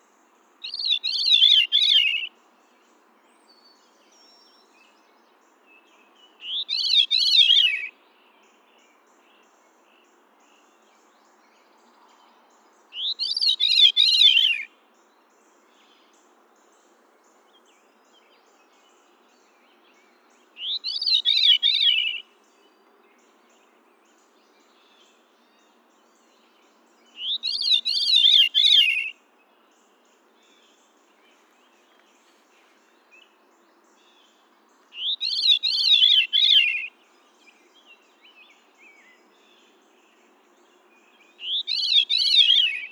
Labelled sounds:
Veery (Catharus fuscescens)